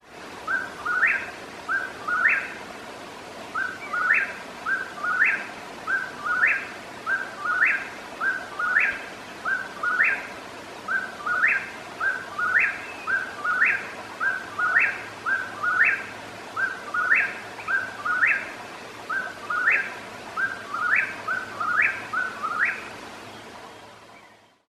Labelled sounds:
Eastern Whip-poor-will (Antrostomus vociferus)
- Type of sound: song
- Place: Goat Hill Serpentine Barrens, Chester County, Pennsylvania, United States
- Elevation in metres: 120
- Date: 2016-06-18 04:30